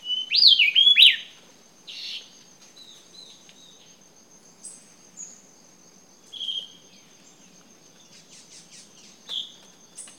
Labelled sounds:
Speckle-breasted Wren (Pheugopedius sclateri)
- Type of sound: song
- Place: Ayampe, Manabí, Ecuador
- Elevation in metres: 20
- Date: 2017-11-15 09:30